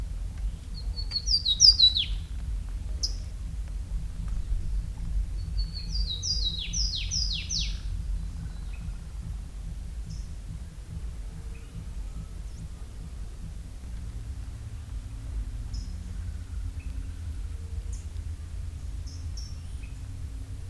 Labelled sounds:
Flavescent Warbler (Myiothlypis flaveola)
- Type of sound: song
- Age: adult
- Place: Hidrolândia, Mata do bacuri - Goiás, Brazil
- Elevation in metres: 750
- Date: 2023-06-18 6:46
- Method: in the hand